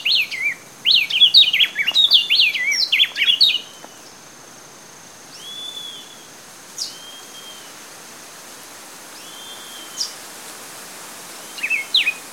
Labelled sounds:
Fawn-breasted Wren (Cantorchilus guarayanus)
- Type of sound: song